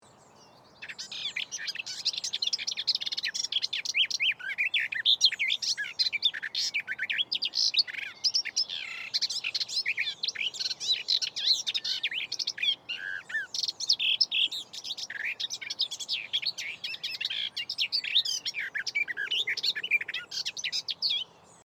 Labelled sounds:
Garden Warbler (Sylvia borin)
- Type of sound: song
- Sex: male
- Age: adult
- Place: Knepp Estate, West Grinstead, West Sussex, England, United Kingdom
- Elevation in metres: 20
- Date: 2021-06-13 08:00
- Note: This Garden Warbler flew close over my head and into scrub in front of me, and sang, a minute later flying off into a nearby tree, continuing to sing. This was the longest burst of song. Sound of traffic in background dampened with EQ